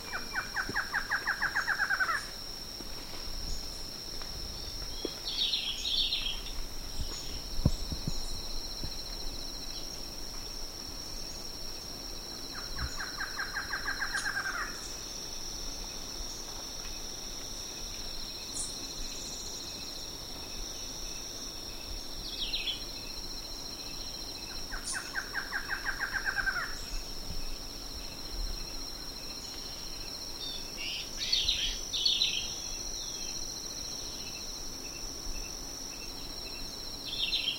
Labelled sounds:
Rufous-naped Greenlet (Pachysylvia semibrunnea)
- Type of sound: song